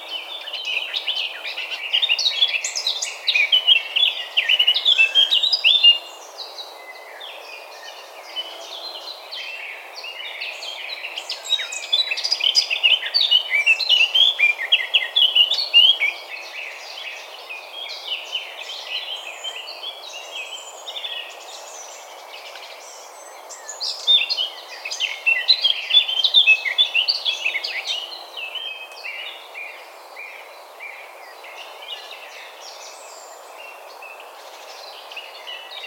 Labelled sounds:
Eurasian Blackcap (Sylvia atricapilla)
- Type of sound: song